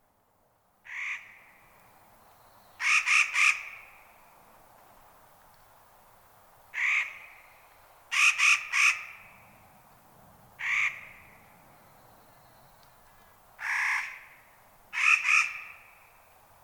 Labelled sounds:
Clark's Nutcracker (Nucifraga columbiana)
- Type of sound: call
- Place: May Lake, Yosemite NP, California, United States
- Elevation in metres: 2700
- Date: 2007-06-28 13:38
- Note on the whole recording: Calls from an inquisitive flock of 4 or 5 birds